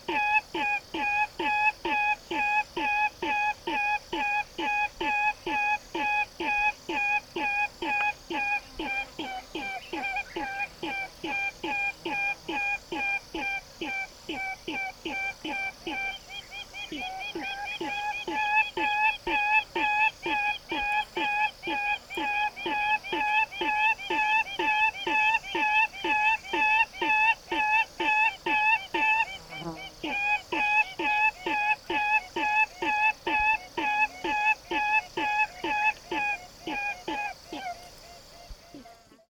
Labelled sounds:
Red-chested Flufftail (Sarothrura rufa)
- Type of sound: call